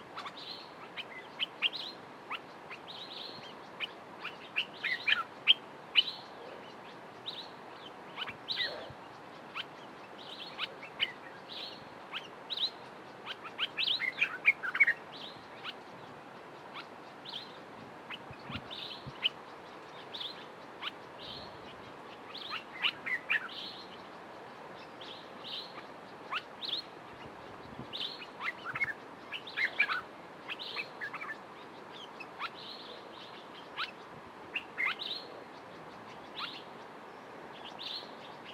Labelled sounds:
Dark-capped Bulbul (Pycnonotus tricolor)
- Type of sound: song